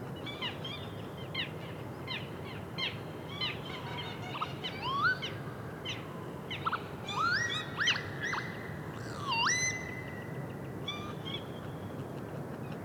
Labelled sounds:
Northern Lapwing (Vanellus vanellus)